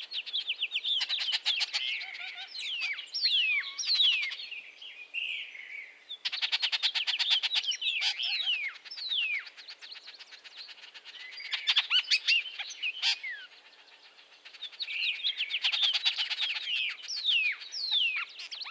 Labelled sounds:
Bullock's Oriole (Icterus bullockii)